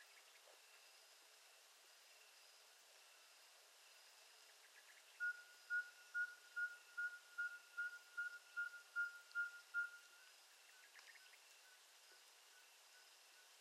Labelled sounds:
Colima Pygmy Owl (Glaucidium palmarum)
- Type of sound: song